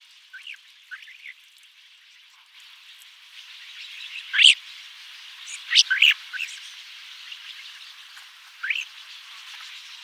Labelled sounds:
Rosy Starling (Pastor roseus)
- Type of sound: call
- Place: Mahmudia, Județul Tulcea, Romania
- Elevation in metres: 50
- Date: 2014-06-23 17:30